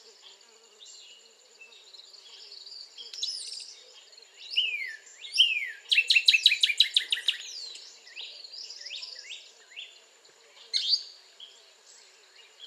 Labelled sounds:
Northern Cardinal (Cardinalis cardinalis)
- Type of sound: song